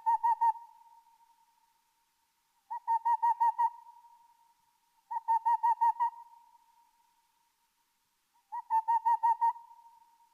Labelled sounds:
Boreal Owl (Aegolius funereus)
- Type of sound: song